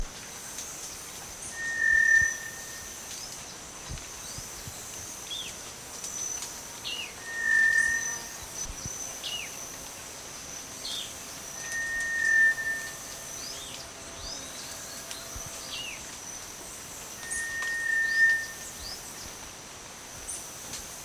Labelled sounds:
Cinereous Tinamou (Crypturellus cinereus)
- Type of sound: song
- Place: Junglaven area, Amazonas, Venezuela
- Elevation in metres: 100
- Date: 1993-11-01
- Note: ID certainty 100%. (Archiv. tape 5 side B track 22 seq. A)